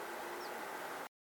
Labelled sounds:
Ortolan Bunting (Emberiza hortulana)
- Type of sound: flight call
- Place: Arrondissement de Lyon (near Villeurbanne), Rhône, Auvergne-Rhône-Alpes, France
- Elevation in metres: 170
- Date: 2021-09-06 07:00